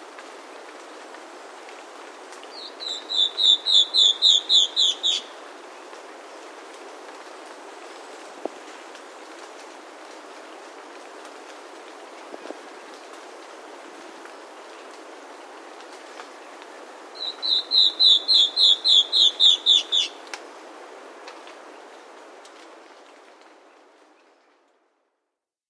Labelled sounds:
Star-throated Antwren (Rhopias gularis)
- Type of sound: song